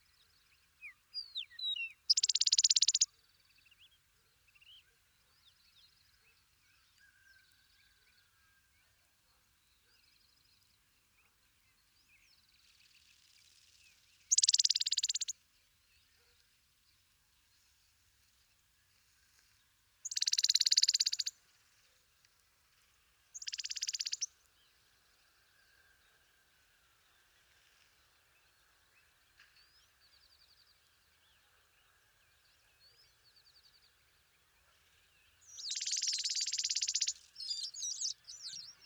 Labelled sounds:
Eastern Meadowlark (Sturnella magna)